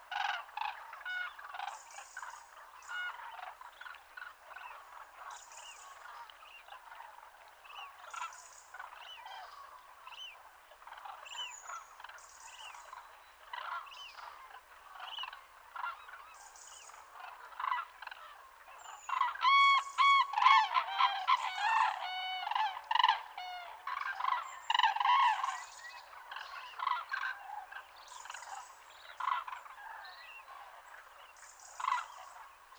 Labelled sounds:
Common Crane (Grus grus)
- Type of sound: call